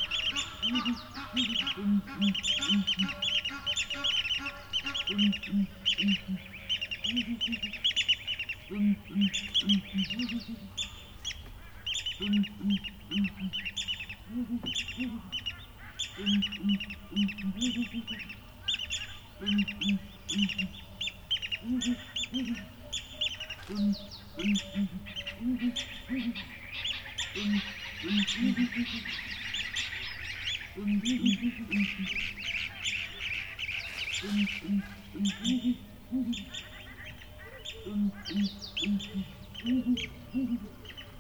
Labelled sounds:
Southern Ground Hornbill (Bucorvus leadbeateri)
- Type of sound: song